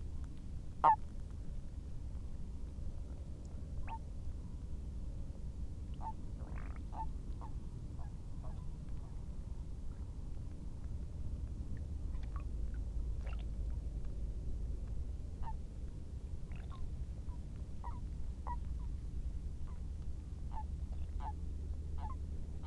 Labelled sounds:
Common Toad (Bufo bufo)
- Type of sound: advertisement call